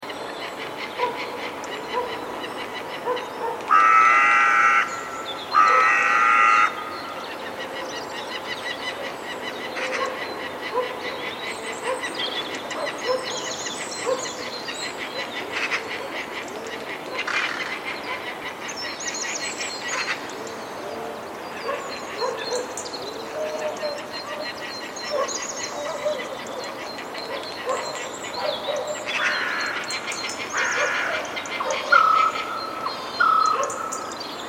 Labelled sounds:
Peregrine Falcon (Falco peregrinus)
- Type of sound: alarm call
- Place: Sisalde, Ames, A Coruña, Galicia, Spain
- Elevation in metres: 30
- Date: 2021-12-30 09:30
- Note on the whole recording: A group of different corvids (Carrion crow, magpie and Jays) scold a peregrine perched on a oak